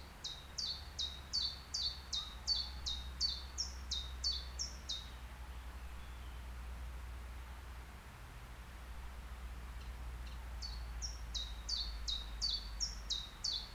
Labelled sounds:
Common Chiffchaff (Phylloscopus collybita)